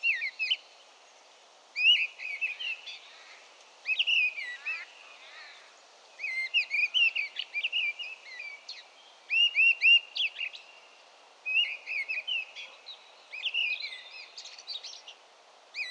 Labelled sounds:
Mistle Thrush (Turdus viscivorus)
- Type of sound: song